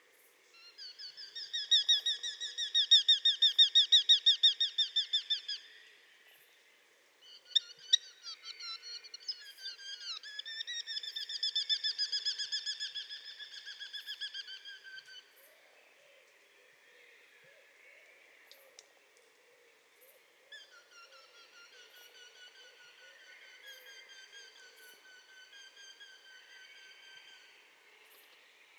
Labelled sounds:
Eurasian Hobby (Falco subbuteo)
- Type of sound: flight call, song
- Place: Forêt Domaniale de Rambouillet (near Gambaiseuil), Yvelines, Île-de-France, France
- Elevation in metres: 170
- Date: 2020-07-19 06:30